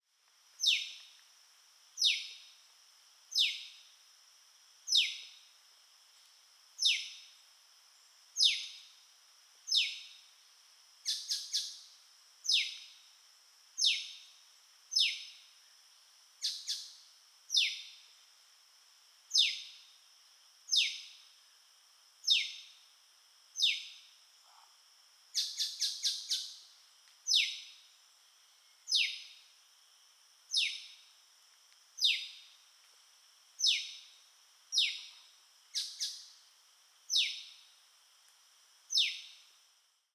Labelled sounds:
Andaman Drongo (Dicrurus andamanensis)
- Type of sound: subsong
- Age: adult
- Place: Manipur Parvat National Park (aka Mt Harriet) - along road to summit, India
- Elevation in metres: 360
- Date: 2022-12-13 09:30